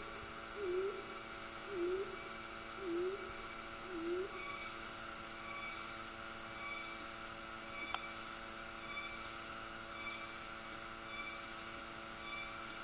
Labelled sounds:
Black-faced Coucal (Centropus melanops)
- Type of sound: song
- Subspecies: melanops
- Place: Mindanao; Zamboanga, Pasonanca Watershed Reserve, Cabonegro, Philippines
- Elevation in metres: 650
- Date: 2009-12-09
- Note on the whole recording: Previously published on AVoCet as AV10886. Certainty: 100%. ID determined by: not specifically indicated; recordist normally sees birds recorded and indicates if any question. GPS: estimate from Google Earth